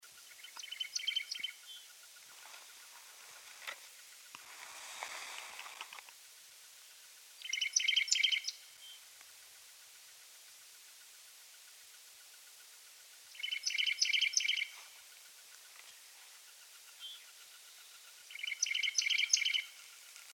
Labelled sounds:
Juniper Titmouse (Baeolophus ridgwayi)
- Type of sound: song
- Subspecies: zaleptus
- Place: Hunter Mountain, Death Valley National Park, Inyo County, United States
- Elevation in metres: 1800
- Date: 1995-04-06
- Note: "dawn", 1800-1900m